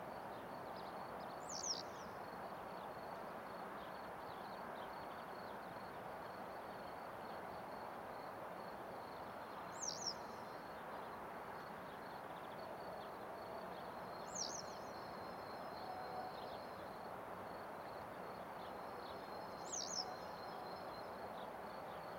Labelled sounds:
Western Yellow Wagtail (Motacilla flava)
- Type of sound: song
- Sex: male
- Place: Saint-Rambert-d'Albon, Drôme, Auvergne-Rhône-Alpes, France
- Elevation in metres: 160
- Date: 2021-04-24 8:30